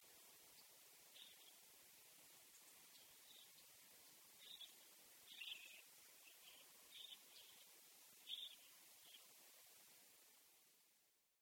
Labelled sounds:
Dunlin (Calidris alpina)
- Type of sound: call
- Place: La Faute-sur-Mer, Vendée, Pays de la Loire, France
- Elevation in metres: 0
- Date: 2021-01-02 10:30